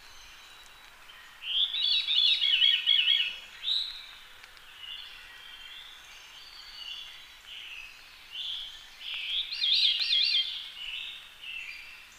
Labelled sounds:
Veery (Catharus fuscescens)
- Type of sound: song